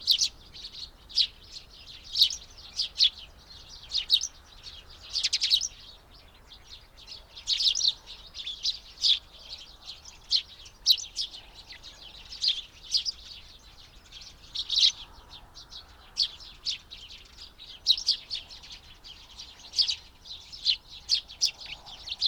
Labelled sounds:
Eurasian Tree Sparrow (Passer montanus)
- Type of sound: call